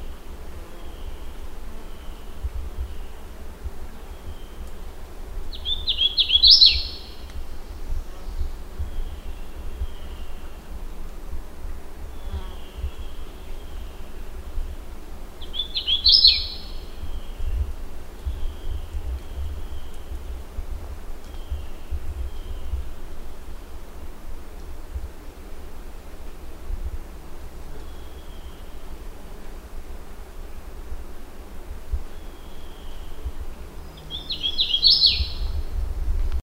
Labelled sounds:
Hooded Warbler (Setophaga citrina)
- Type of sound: song